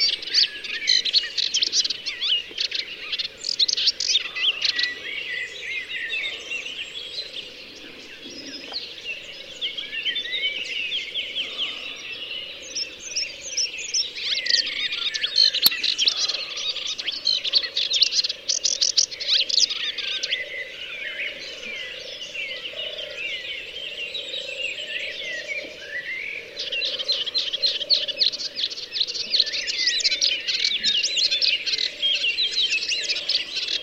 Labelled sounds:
Melodious Warbler (Hippolais polyglotta)
- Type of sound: song